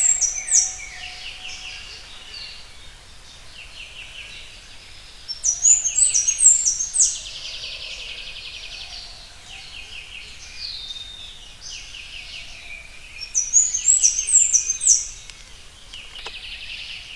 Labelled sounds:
Orange-billed Sparrow (Arremon aurantiirostris)
- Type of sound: song